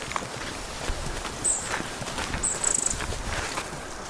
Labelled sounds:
Olive-backed Pipit (Anthus hodgsoni)
- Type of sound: flight call
- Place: Arrondissement de Lorient (near Hoëdic), Morbihan, Brittany, France
- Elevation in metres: 10
- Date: 2021-10-24 10:00